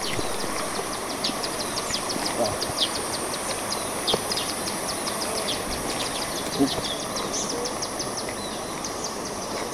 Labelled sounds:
Northern Double-collared Sunbird (Cinnyris reichenowi)
- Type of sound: call
- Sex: male
- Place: Bwindi NP, Uganda
- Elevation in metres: 2100
- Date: 2018-05-22 17:30